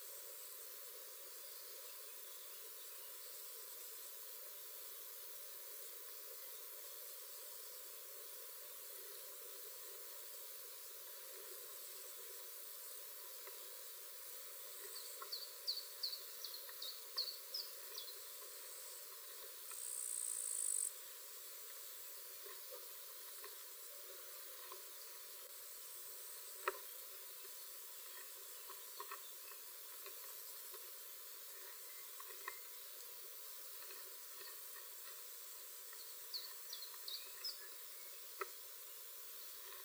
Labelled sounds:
Common Chiffchaff (Phylloscopus collybita)